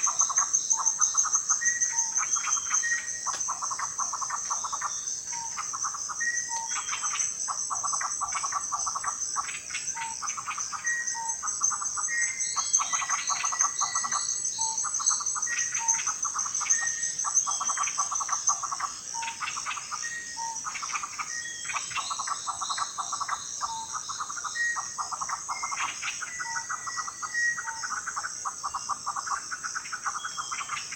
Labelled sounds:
Song Wren (Cyphorhinus phaeocephalus)